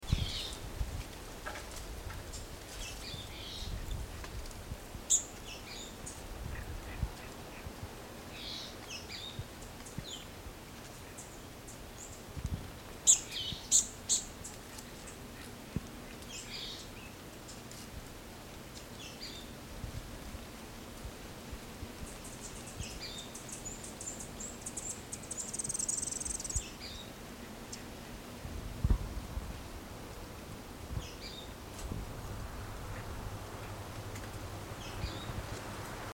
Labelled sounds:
Sooty-fronted Spinetail (Synallaxis frontalis)
- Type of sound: sing
- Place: Três Rios - RJ, Brazil
- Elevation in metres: 500
- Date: 2010-09-13